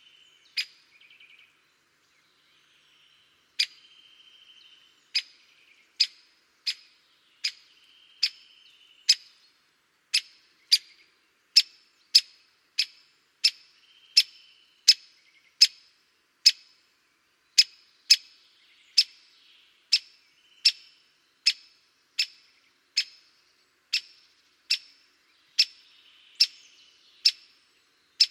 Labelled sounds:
Great Spotted Woodpecker (Dendrocopos major)
- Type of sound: call